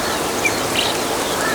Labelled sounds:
Japanese Quail (Coturnix japonica)
- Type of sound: flight call, nocturnal flight call
- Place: Kabansky District, Buryatiya Republits, Russian Federation
- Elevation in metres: 460
- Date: 2019-06-22 05:00